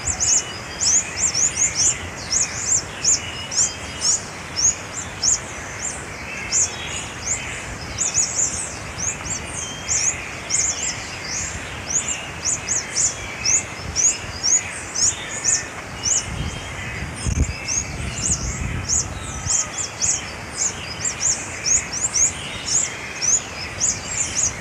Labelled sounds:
Rufous-chested Tanager (Thlypopsis ornata)
- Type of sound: group chatter